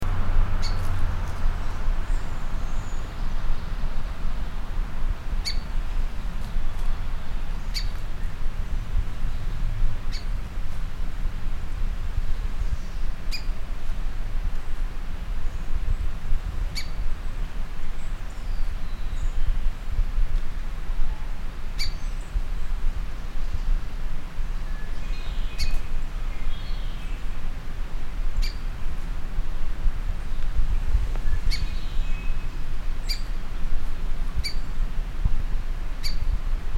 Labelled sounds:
Song Sparrow (Melospiza melodia)